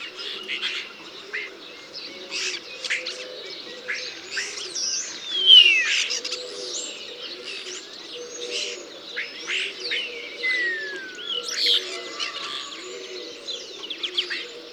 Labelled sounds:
Spotless Starling (Sturnus unicolor)
- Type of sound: song